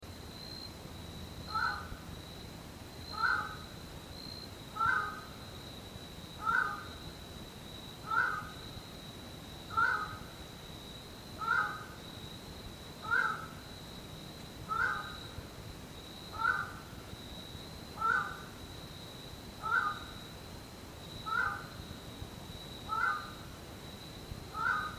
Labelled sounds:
Highland Tinamou (Nothocercus bonapartei)
- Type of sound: song
- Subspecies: bonapartei
- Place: Paso de Choroní, Aragua, Venezuela
- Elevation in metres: 1600
- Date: 1985-02-14